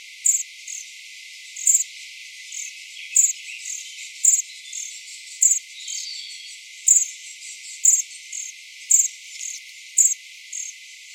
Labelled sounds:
European Pied Flycatcher (Ficedula hypoleuca)
- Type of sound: begging call